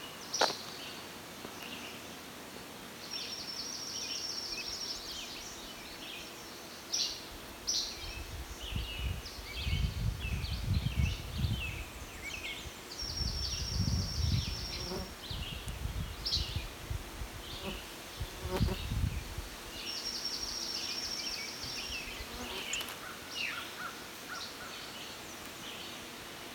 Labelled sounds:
Least Flycatcher (Empidonax minimus)
- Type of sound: song
- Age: adult
- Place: Mt Pisgah Campground, Haywood Cty, North Carolina, United States
- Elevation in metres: 1500
- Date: 2020-06-23 7:24
- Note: natural vocalization, 'che-Bek'